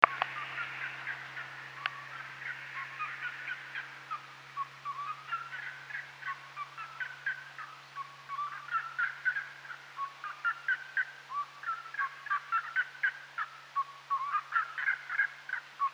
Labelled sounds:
Black-legged Seriema (Chunga burmeisteri)
- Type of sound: song
- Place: La Candelaria, Salta, Argentina
- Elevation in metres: 1000
- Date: 2017-09-16 15:30
- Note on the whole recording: Duet song of two Seriemas, 50 meters from road, initially about 20 meters away in thorny shrubs, moving away and becoming silent. Sunny afternoon, dry, temperature 24 degrees